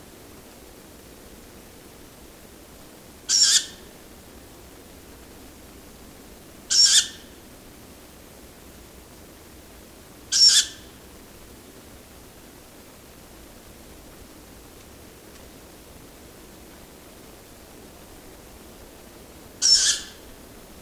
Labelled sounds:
Tawny Owl (Strix aluco)
- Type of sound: begging call